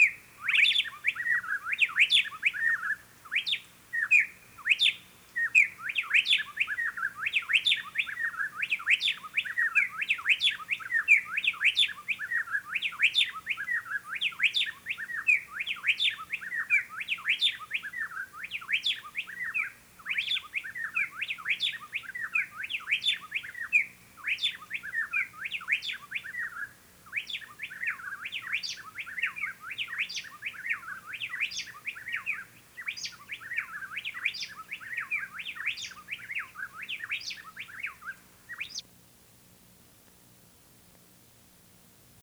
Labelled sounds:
Plain-tailed Wren (Pheugopedius euophrys)
- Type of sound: song